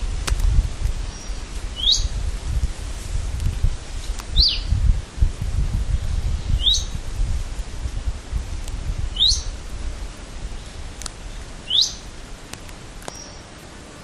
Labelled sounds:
Micronesian Myzomela (Myzomela rubratra)
- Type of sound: call